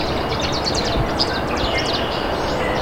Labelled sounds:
Ovenbird (Seiurus aurocapilla)
- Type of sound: song
- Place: Ohio, Crane Creek SP, United States
- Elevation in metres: 175
- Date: 2007-04-26
- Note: Cut from longer recording; bird was observed giving this very odd song while it foraged on the ground. Fragment of normal song near end